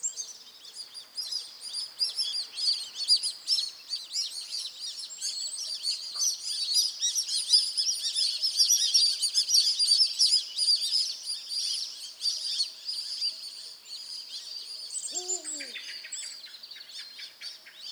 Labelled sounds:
Alpine Swift (Tachymarptis melba)
- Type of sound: alarm call
- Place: Valle del Guadiato (near Obejo), Córdoba, Andalucía, Spain
- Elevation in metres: 400
- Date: 2022-09-10
- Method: in the hand
- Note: Llamadas de alarma en presencia de un búho real al que acosan. El hábitat consiste en una zona de peñones rodeada de un mosaico de bosque mediterráneo y olivar de sierra